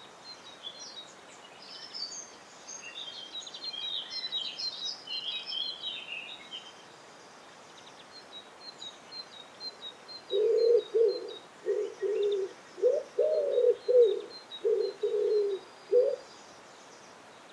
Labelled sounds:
Common Wood Pigeon (Columba palumbus)
- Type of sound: song